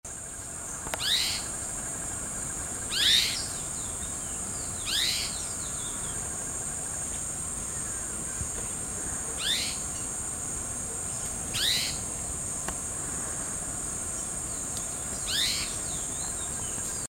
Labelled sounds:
Lesser Kiskadee (Philohydor lictor)
- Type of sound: song
- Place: Finca San Jorge, Morelia/Caquetá, Colombia
- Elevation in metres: 240
- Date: 2018-12-28 16:00